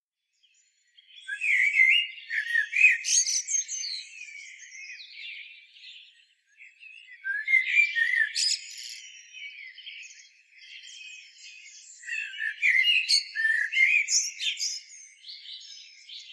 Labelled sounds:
Common Blackbird (Turdus merula)
- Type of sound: song
- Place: Detmold, Lippe, Nordrhein-Westfalen, Germany
- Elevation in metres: 140
- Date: 2016-05-27 04:38